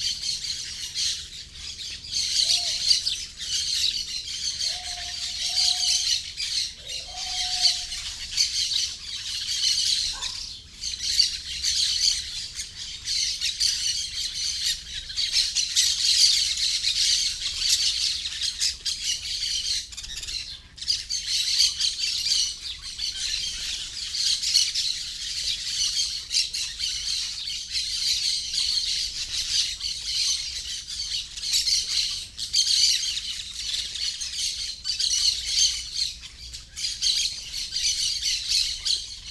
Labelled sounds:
Yellow-chevroned Parakeet (Brotogeris chiriri)
- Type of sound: song